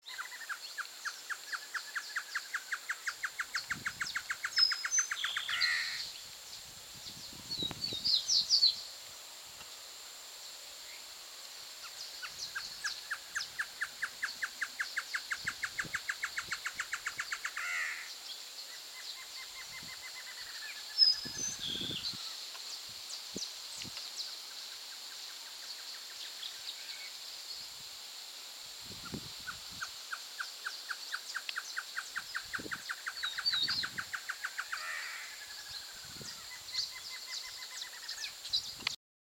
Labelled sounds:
Great Antshrike (Taraba major)
- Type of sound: song
- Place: Belo Oriente, Minas Gerais, Brazil
- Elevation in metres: 260
- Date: 2014-03-11 14:00